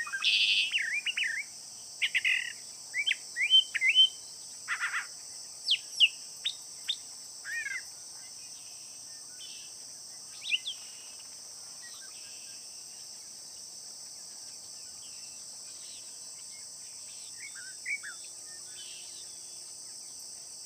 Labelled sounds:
Brown Thrasher (Toxostoma rufum)
- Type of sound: song